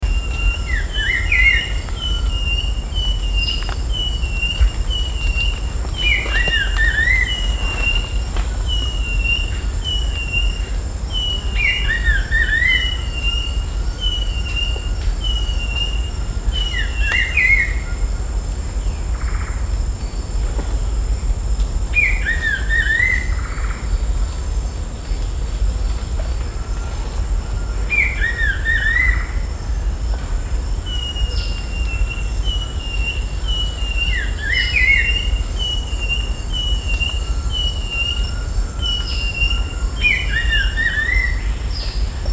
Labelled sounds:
Cinereous Mourner (Laniocera hypopyrra)
- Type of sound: song
- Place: Mato Grosso; Rio Cristalino, near Cristalino Jungle Lodge, canopy tower, Brazil
- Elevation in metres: 240
- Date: 1996-11-12 07:00